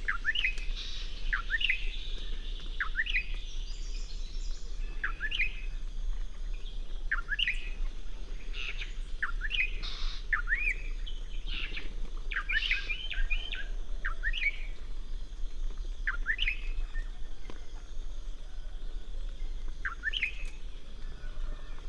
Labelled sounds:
Madagascar Swamp Warbler (Acrocephalus newtoni)
- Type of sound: song